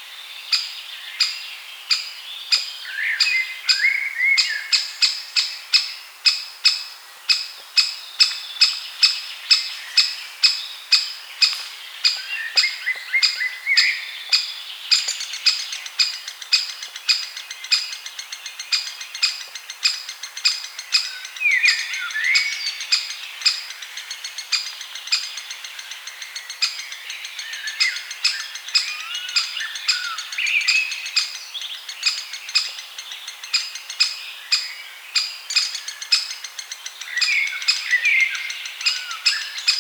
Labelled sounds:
Great Spotted Woodpecker (Dendrocopos major)
- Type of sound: begging call